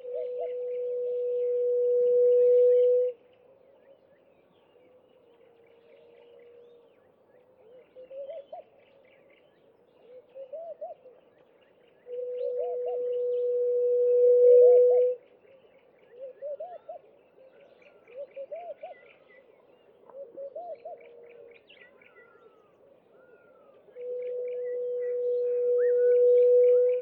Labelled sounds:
Buff-spotted Flufftail (Sarothrura elegans)